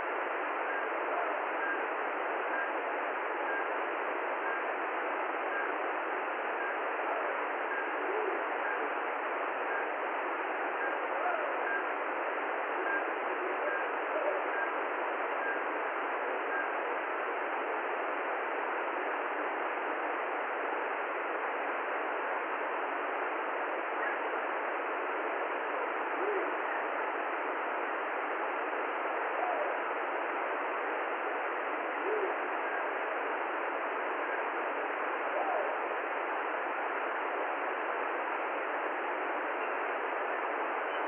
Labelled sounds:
African Wood Owl (Strix woodfordii)
- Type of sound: call